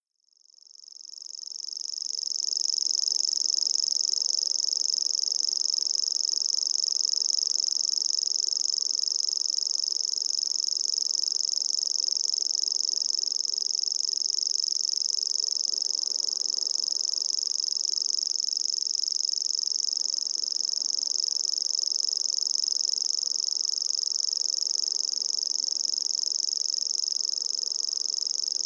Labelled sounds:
Common Grasshopper Warbler (Locustella naevia)
- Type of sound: song
- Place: Cahore Marsh, Ireland
- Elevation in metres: 0
- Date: 2022-05-06 22:00